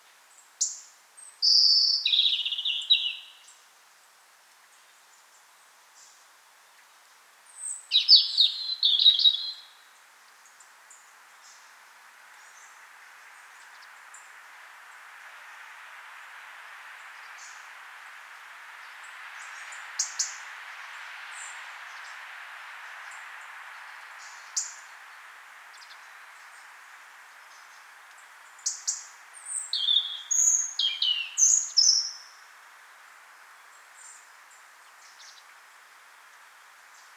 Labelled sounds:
European Robin (Erithacus rubecula)
- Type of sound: song
- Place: Lège-Cap-Ferret, Gironde, Nouvelle-Aquitaine, France
- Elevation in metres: 10
- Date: 2018-10-17 08:30